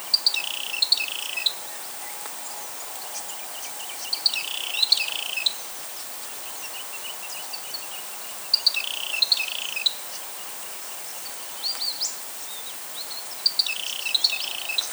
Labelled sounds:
Red-capped Robin (Petroica goodenovii)
- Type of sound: song